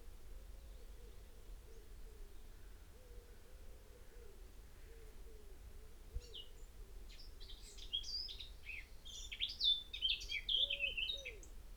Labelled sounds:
Eurasian Blackcap (Sylvia atricapilla)
- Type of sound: song